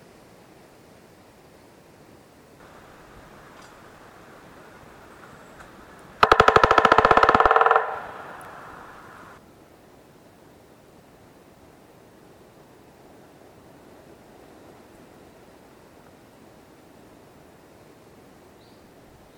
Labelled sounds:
White-backed Woodpecker (Dendrocopos leucotos)
- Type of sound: drumming